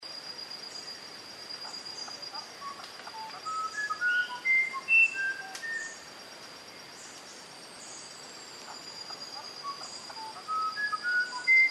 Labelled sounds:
Musician Wren (Cyphorhinus arada)
- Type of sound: song
- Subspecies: salvini
- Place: Bosque Protector Colonso, Tena - Napo, Ecuador
- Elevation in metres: 1350
- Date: 2011-12-11 07:30